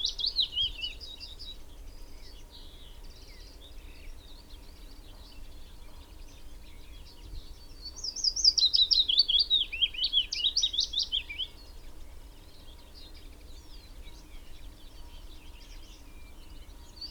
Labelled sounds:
Willow Warbler (Phylloscopus trochilus)
- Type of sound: song